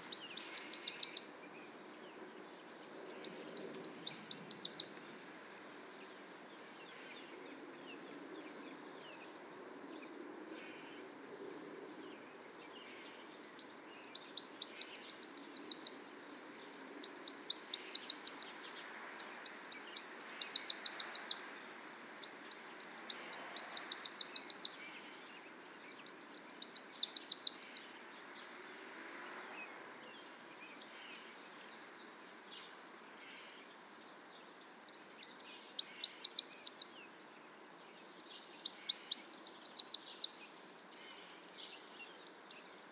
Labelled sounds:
Tennessee Warbler (Leiothlypis peregrina)
- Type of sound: song